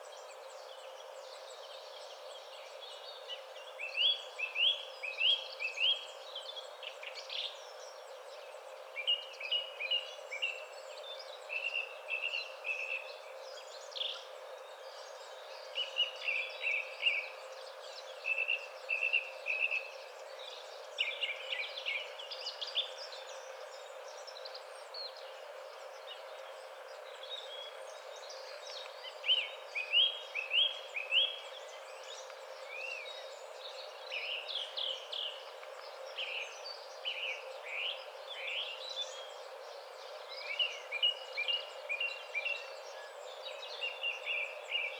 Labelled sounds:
Song Thrush (Turdus philomelos)